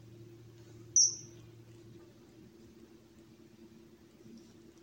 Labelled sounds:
Common Kingfisher (Alcedo atthis)
- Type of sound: flight call
- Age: adult
- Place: Sikirevci, Općina Sikirevci, Brodsko-posavska županija, Croatia
- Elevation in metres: 80
- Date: 2021-09-10 17:00